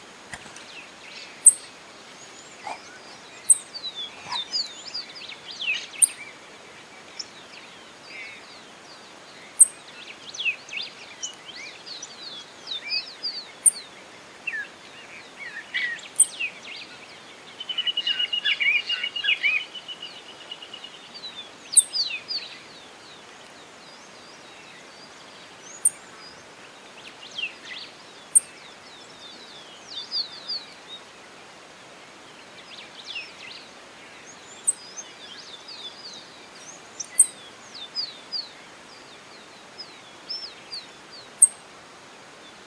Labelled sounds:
Yellow Cardinal (Gubernatrix cristata)
- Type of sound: call
- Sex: female
- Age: adult
- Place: Parque Estadual do Esphinillo Barra do Quaraí, Brazil
- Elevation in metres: 70
- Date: 2021-11-03 18:19